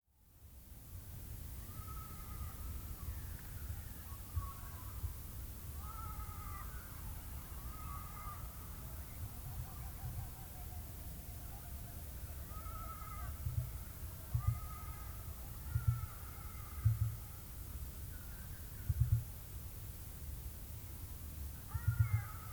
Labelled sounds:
Emu (Dromaius novaehollandiae)
- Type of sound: drumming
- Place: Wonna, The Regional Council of Goyder, South Australia, Australia
- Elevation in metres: 380
- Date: 2023-06-11 04:55
- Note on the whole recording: Rather distant drumming sounds, but interesting because of the variety of sounds produced. Some low frequency gain has been used to slightly emphasise and clarify the drumming sounds